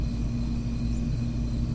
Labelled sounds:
American Redstart (Setophaga ruticilla)
- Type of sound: flight call, nocturnal flight call
- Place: Dover, Kent County, Delaware, United States
- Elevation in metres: 10
- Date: 2016-08-08 04:00